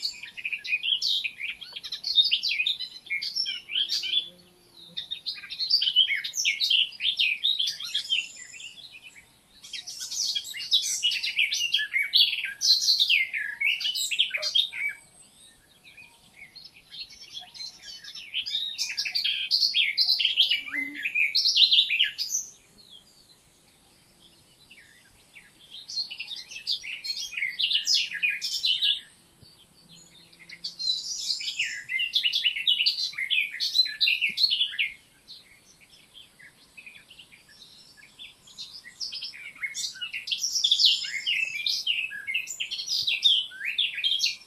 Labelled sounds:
Garden Warbler (Sylvia borin)
- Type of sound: song